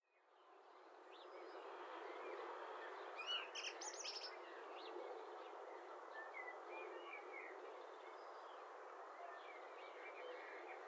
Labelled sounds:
Common Blackbird (Turdus merula)
- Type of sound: song
- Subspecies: merula
- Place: Hochdorf / Enz, Baden-Württemberg, Germany
- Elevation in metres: 360
- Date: 2022-03-20 17:17